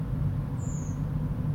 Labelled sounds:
Redwing (Turdus iliacus)
- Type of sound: flight call
- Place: Troyes, Aube, Grand Est, France
- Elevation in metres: 120
- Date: 2018-10-31 23:30